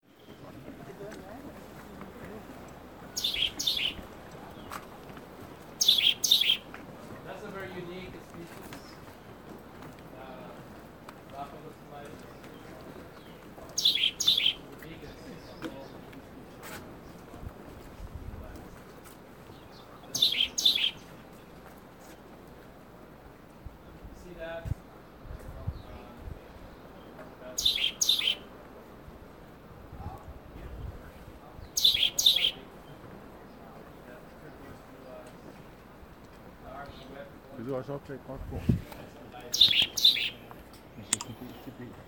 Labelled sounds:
Large Tree Finch (Camarhynchus psittacula)
- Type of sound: song
- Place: Charles Darwin Center, Puerto Ayora, Islas Galápagos, Ecuador
- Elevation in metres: 0
- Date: 2018-11-08 09:00